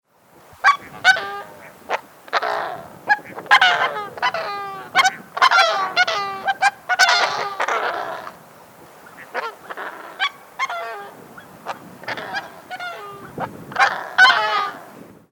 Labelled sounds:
Coscoroba Swan (Coscoroba coscoroba)
- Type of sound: song
- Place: Laguna Santa Maria, Region de Magallanes, Chile
- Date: 2004-01-23